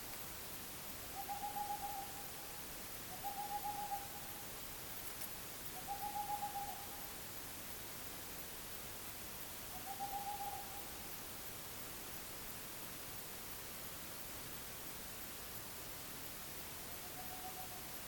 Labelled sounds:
Boreal Owl (Aegolius funereus)